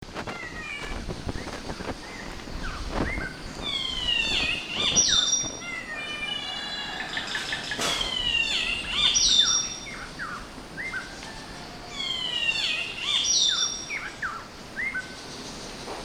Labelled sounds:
Balicassiao (Dicrurus balicassius)
- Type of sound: song
- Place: Tanay, Rizal, Calabarzon, Philippines
- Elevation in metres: 480
- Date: 2017-10-29 07:25